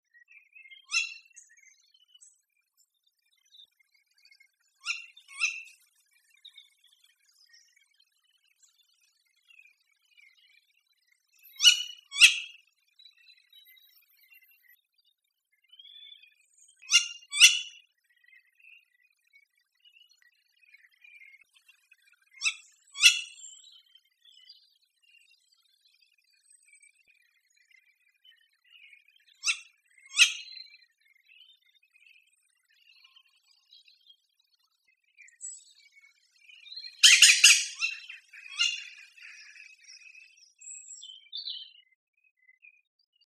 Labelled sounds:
Tawny Owl (Strix aluco)
- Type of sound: call
- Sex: female
- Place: Laarne, East Flanders, Flemish Region, Belgium
- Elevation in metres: 10
- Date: 2007-06-02 19:00
- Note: Kalkense Meersen molenmeers